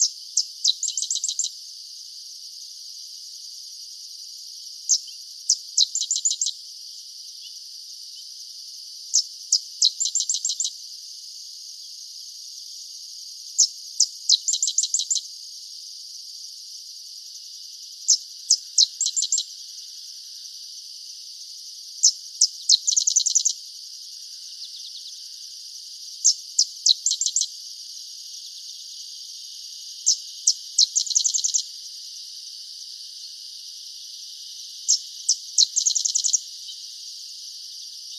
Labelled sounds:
Sedge Wren (Cistothorus stellaris)
- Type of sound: song